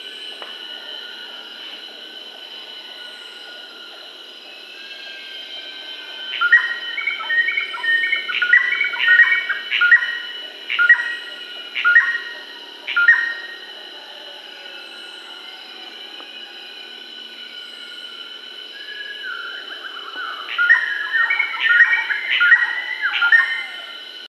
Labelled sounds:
Greater Racket-tailed Drongo (Dicrurus paradiseus)
- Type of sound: song